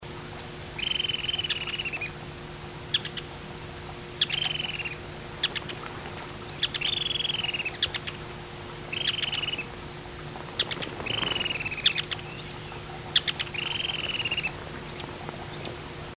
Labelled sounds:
Zimmer's Tapaculo (Scytalopus zimmeri)
- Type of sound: song
- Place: Salta: Finca El Candado, Argentina
- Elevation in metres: 2920
- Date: 2009-03-27 08:35
- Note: Tape ref. B 103-105